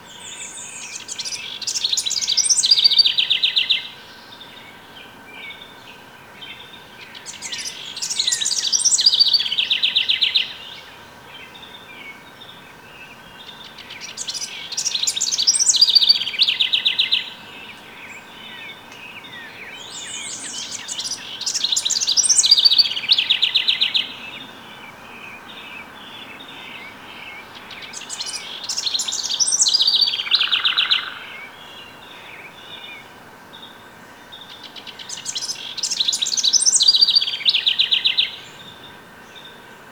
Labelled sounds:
House Wren (Troglodytes aedon)
- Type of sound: song
- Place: 119 Woodgate Road, Middletown, Monmouth County, New Jersey, United States
- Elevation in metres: 30
- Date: 2018-06-21 08:00
- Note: typical full-length song given by male establishing territory